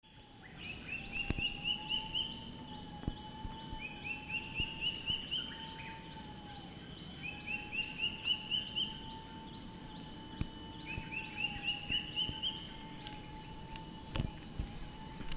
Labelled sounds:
Square-tailed Drongo-Cuckoo (Surniculus lugubris)
- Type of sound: song
- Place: Thomson Nature Park, Singapore
- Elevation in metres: 30
- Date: 2022-05-21 08:00